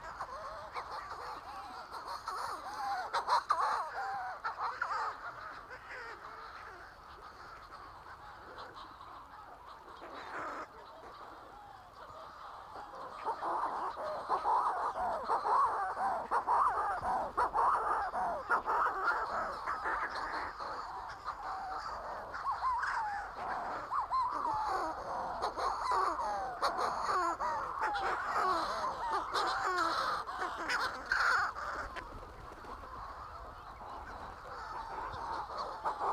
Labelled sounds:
Manx Shearwater (Puffinus puffinus)
- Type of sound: call